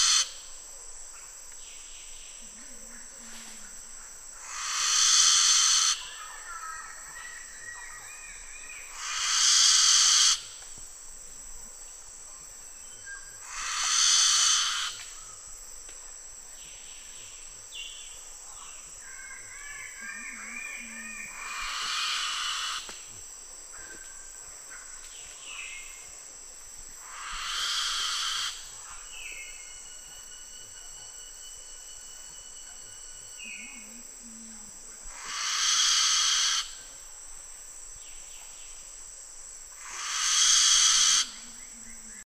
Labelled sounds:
Tan-capped Catbird (Ailuroedus geislerorum)
- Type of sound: song